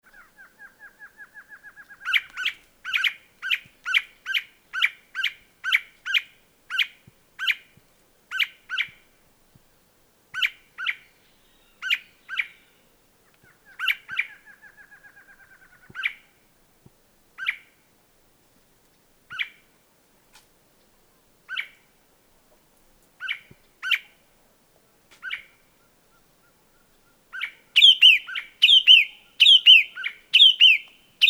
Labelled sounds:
Long-billed Wren (Cantorchilus longirostris)
- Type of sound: canto
- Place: Fazenda Logradouro, Quixada-CE, Ceará, Brazil
- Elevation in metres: 190
- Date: 2017-01-28 07:00